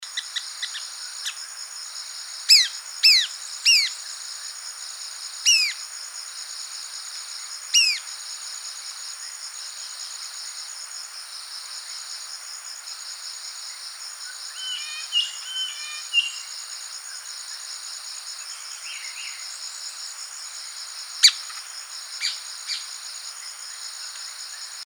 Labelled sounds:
Whiskered Treeswift (Hemiprocne comata)
- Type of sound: call, pair perched
- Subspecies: major
- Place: Trail to plateau, Samar National Park HQ, Eastern Visayas, Philippines
- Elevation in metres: 260
- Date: 2020-02-26 08:11
- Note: One of ind on XC616492